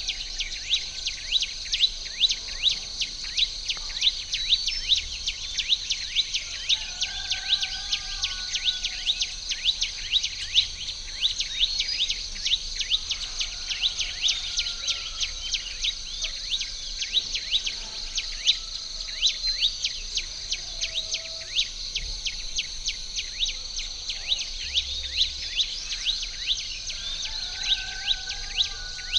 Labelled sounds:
Common Tailorbird (Orthotomus sutorius)
- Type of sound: song